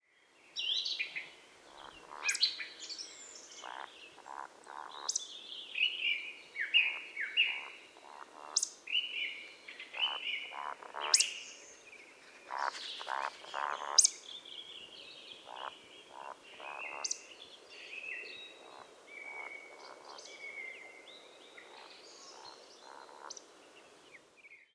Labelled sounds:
Eurasian Woodcock (Scolopax rusticola)
- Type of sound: flight call, song
- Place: Sandvika, Lierne, Trøndelag, Norway
- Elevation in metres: 480
- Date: 2021-05-26 22:15